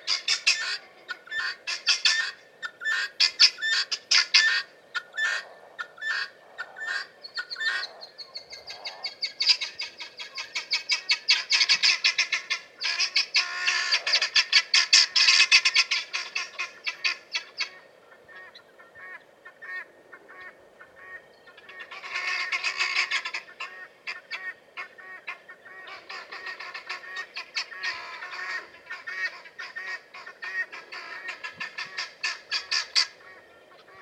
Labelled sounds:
Helmeted Guineafowl (Numida meleagris)
- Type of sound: call